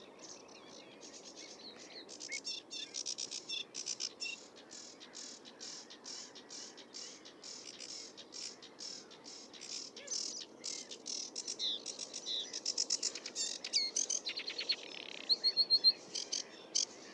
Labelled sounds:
Sedge Warbler (Acrocephalus schoenobaenus)
- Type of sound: song